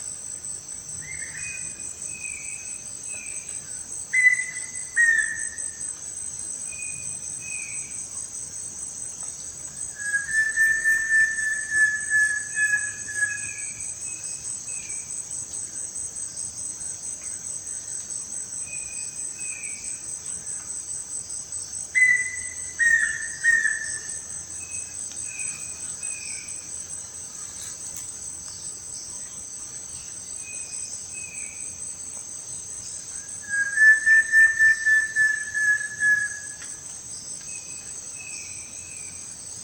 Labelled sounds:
Black-faced Antthrush (Formicarius analis)
- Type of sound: song
- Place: Pipeline Road, Soberania National Park, Panama
- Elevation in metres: 70
- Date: 2020-07-16 08:14